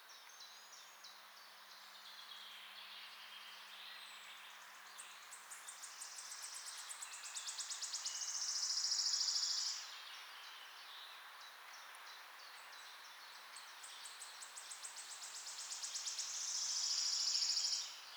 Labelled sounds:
Wood Warbler (Phylloscopus sibilatrix)
- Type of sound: song